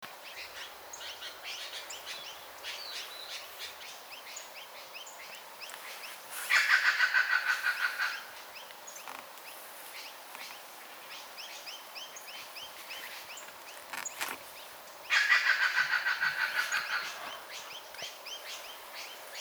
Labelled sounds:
Stork-billed Kingfisher (Pelargopsis capensis)
- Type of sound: call
- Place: Dhikala Forest Rest House, Jim Corbett National Park, Uttaranchal, India
- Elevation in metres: 380
- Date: 2018-01-25 15:30
- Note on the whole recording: Some water noise from stream behind the Kingfisher has been lightly filtered to reduce the noise. Some other bird calls from unseen birds in the background. Recording made about 3 km east of Forest Rest House with Kingfisher sitting about 5 meter away in branch overhanging stream